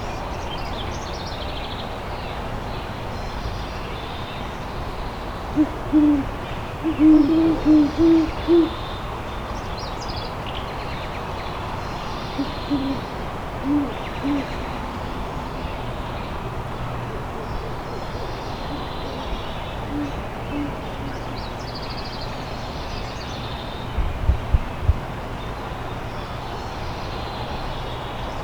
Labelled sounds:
Great Horned Owl (Bubo virginianus)
- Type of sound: call